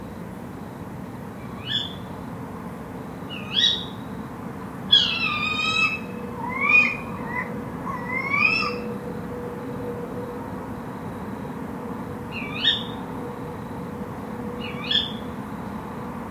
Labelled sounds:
Tawny Owl (Strix aluco)
- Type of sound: call
- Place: Fribourg, Sense, Freiburg, Switzerland
- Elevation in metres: 700
- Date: 2023-10-03 02:00
- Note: Nomalized, minimal highpass-filter. There's at least three tawnys in the area that have been very vocal during the last three nights, and they are quite mobile